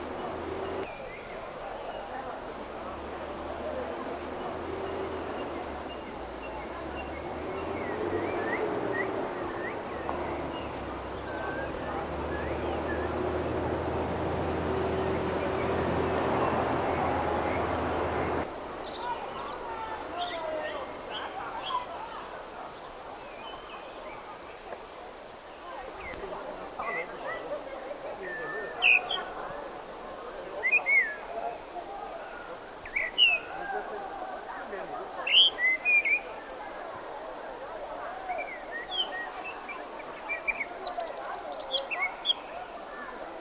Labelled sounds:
Goldcrest (Regulus regulus)
- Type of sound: song
- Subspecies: yunnanensis
- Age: adult
- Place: Jiuzhaigou National Park, Sichuan, China
- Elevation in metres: 2500
- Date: 2016-05-29 08:00